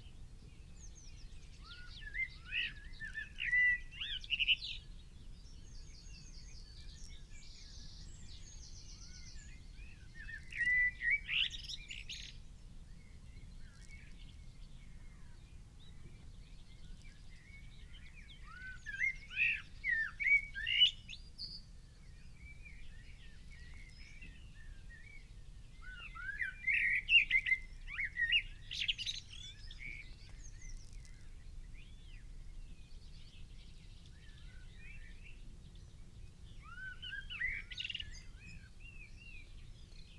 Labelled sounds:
Common Blackbird (Turdus merula)